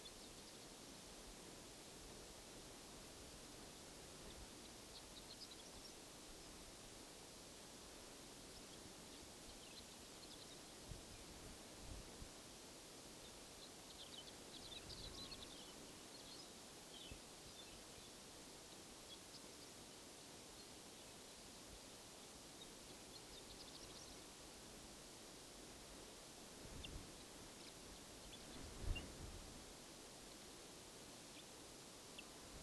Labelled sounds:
Horned Lark (Eremophila alpestris)
- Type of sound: call, song
- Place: Kevin Rim, Toole County, Montana, United States
- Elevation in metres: 1200
- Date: 2017-04-23 14:59